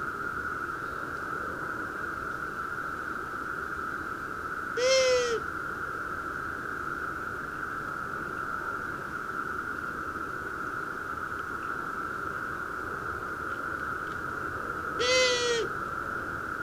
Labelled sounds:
Long-eared Owl (Asio otus)